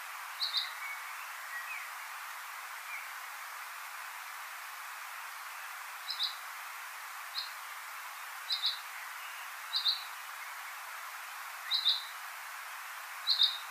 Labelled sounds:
Common Chaffinch (Fringilla coelebs)
- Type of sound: call
- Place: Augsburg, Hugenotten Weg -7brusta.nihol, Germany
- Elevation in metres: 516
- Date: 2017-05-17 04:00
- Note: in mixed forest -- sound was trapped -habi-{cree} .... [most probably recorded with chin. 'shmci recorder'] .. fastened at a bush near a little creek here: **probably male hopping from branch to branch while calling. It is neither alarmed nor excited, only foraging alone{?} ..it is 4 o' Clock earliest morning - - -... all probably! --- selected from XC372586 ... No bird seen!!